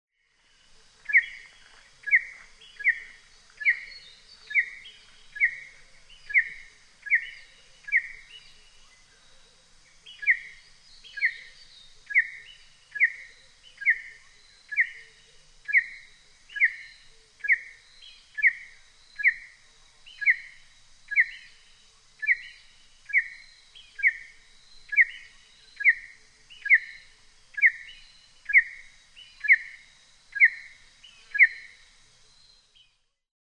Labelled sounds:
Black-winged Oriole (Oriolus nigripennis)
- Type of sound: call
- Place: Bobiri Butterfly Reserve, Ghana
- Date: 2022-03-12 17:30